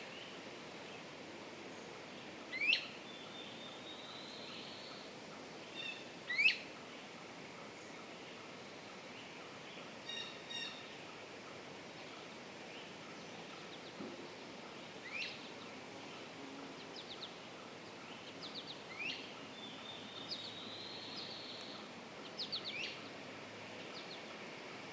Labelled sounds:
Great Crested Flycatcher (Myiarchus crinitus)
- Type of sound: call